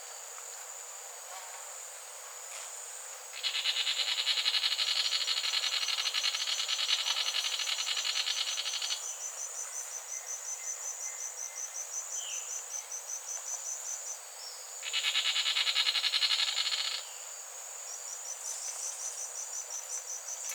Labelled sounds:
White-bellied Spinetail (Mazaria propinqua)
- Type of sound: call?